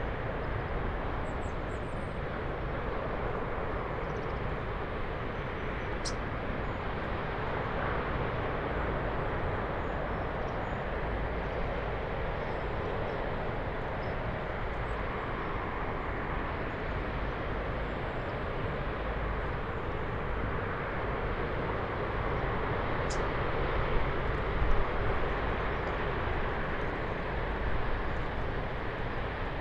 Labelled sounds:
Cetti's Warbler (Cettia cetti)